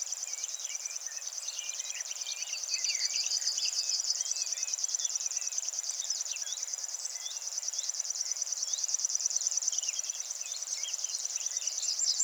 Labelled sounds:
River Warbler (Locustella fluviatilis)
- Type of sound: song